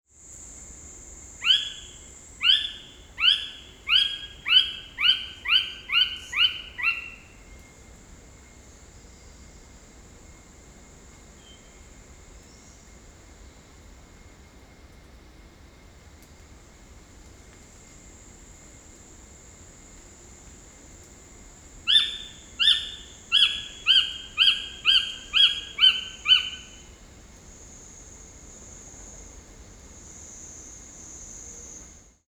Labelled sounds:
Yellow-spotted Honeyeater (Meliphaga notata)
- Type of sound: song
- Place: Mona Mona, Mareeba Shire, Queensland, Australia
- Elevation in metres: 460
- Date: 2023-02-10 10:00